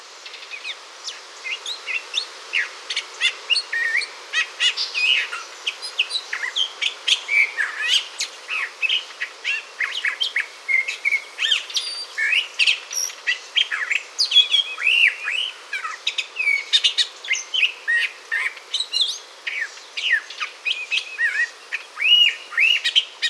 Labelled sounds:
Long-billed Thrasher (Toxostoma longirostre)
- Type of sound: song
- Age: adult
- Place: Brackettville, Kinney County, Texas, United States
- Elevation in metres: 340
- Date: 2020-07-02 16:07